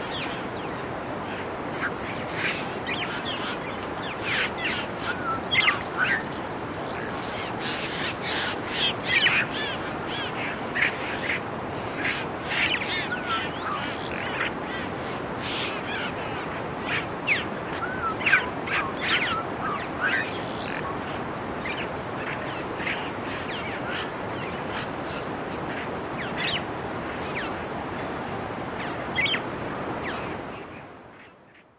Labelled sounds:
Red-rumped Cacique (Cacicus haemorrhous)
- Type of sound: call